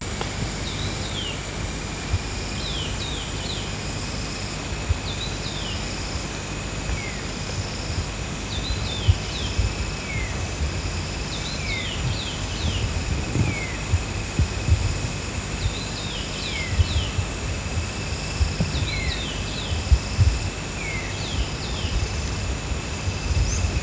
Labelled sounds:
White-winged Shrike-Tanager (Lanio versicolor)
- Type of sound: song
- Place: Cocha Cashu Biological Station, Manu National Park, Peru
- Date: 2001-08-22
- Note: song, truncated. Habitat: Evergreen lowland forest, Flood plain forest. Ref: CC3B220